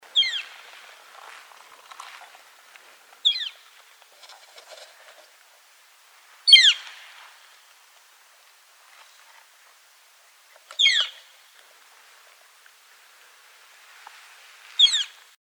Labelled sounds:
Gilded Flicker (Colaptes chrysoides)
- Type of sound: call
- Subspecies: brunnescens
- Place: Mesa la Pitahaya, Mexico
- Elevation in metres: 300
- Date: 2001-03-04 11:20